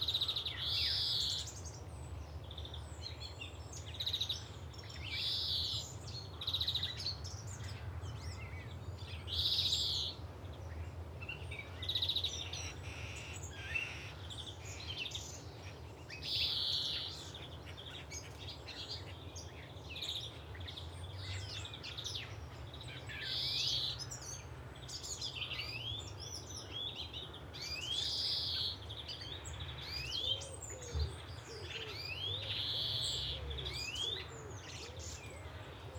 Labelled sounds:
European Greenfinch (Chloris chloris)